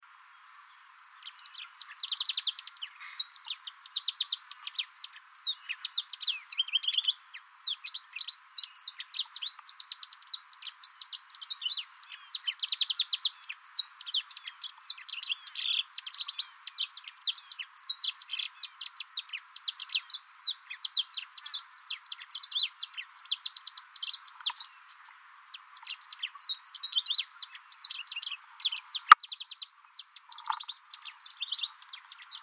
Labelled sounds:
White-bellied Canary (Crithagra dorsostriata)
- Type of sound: song
- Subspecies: taruensis
- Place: Olepolos, Magadi Road, Kenya
- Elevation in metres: 1625
- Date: 2014-11-12 15:15
- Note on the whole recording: Single male singing from subcanopy of Acacia tortilis